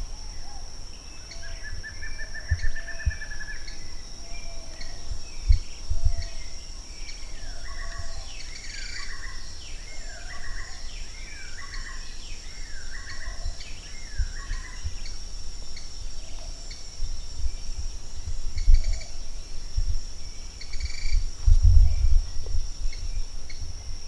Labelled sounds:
Snethlage's Tody-Tyrant (Hemitriccus minor)
- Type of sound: song